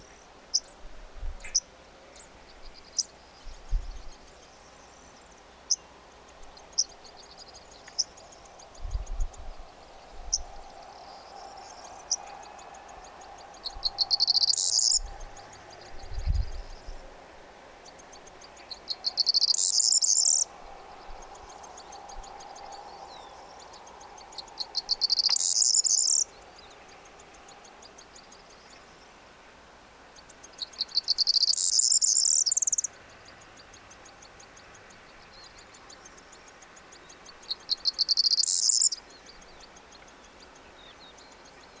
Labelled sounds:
Corn Bunting (Emberiza calandra)
- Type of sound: call, song
- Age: adult
- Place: Sierra de Yeguas (Navahermosa), Spain
- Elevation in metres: 420
- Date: 2021-02-17 09:30